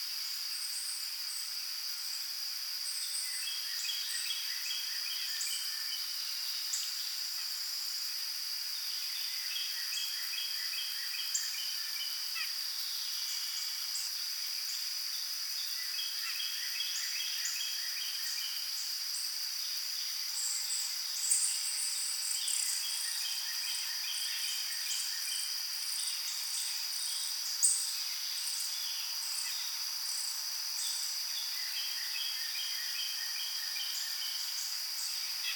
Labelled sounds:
Carolina Wren (Thryothorus ludovicianus)
- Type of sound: song
- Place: Hendrix Habitat - Fairview, Williamson County, Tennessee, United States
- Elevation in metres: 260
- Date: 2020-07-04 06:30